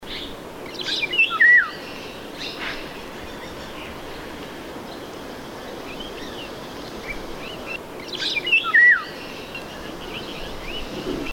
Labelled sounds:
Indian Golden Oriole (Oriolus kundoo)
- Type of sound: song
- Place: alang bhavnagar gujarat, India
- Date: 2011-02-06